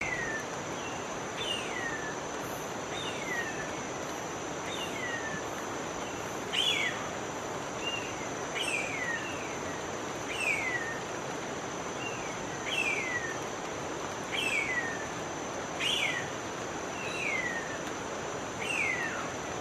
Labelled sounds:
Fulvous Antshrike (Frederickena fulva)
- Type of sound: call
- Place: Nuevo mundo - Orito, Putumayo, Colombia
- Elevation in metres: 900
- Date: 2016-03-03 14:54